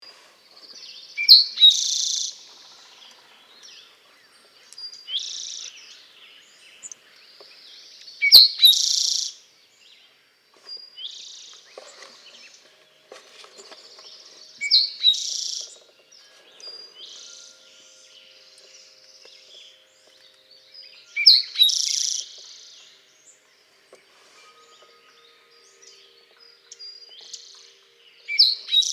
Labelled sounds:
Spotted Towhee (Pipilo maculatus)
- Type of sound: song
- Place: Garberville, Humboldt County, California, United States
- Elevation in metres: 160
- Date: 2014-05-17 07:30